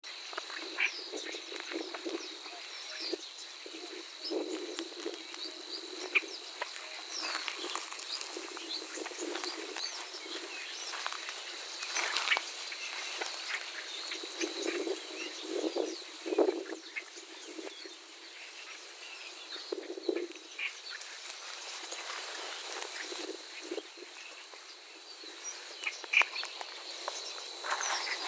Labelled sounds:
Clamorous Reed Warbler (Acrocephalus stentoreus)
- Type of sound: song
- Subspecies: brunnescens
- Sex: male
- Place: Karaulbazar District, Bukhara Province, Uzbekistan
- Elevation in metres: 220
- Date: 2014-05-09 07:30